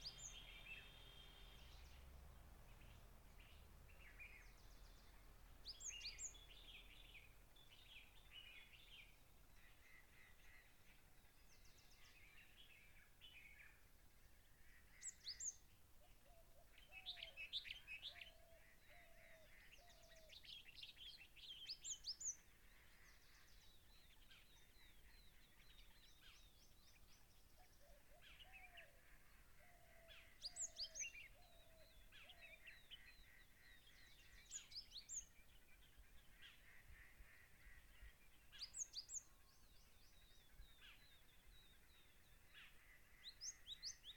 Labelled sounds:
Cinereous Tit (Parus cinereus)
- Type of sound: song
- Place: Dehradun, Dehradun, Uttarakhand, India
- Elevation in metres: 600
- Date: 2021-04-11 10:00
- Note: In the residential quarters